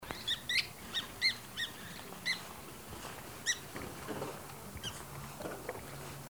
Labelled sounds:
Nutting's Flycatcher (Myiarchus nuttingi)
- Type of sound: call
- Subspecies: inquietus
- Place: Mexico Oaxaca, El Yagul Ruins, Mexico
- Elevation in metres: 1670
- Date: 2007-01-27 10:10